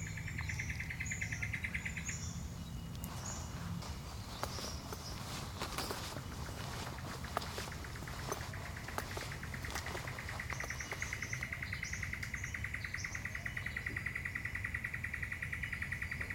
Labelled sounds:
Lewin's Honeyeater (Meliphaga lewinii)